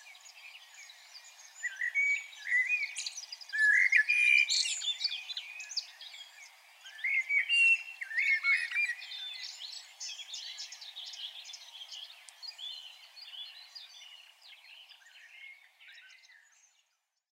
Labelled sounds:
Common Blackbird (Turdus merula)
- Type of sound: song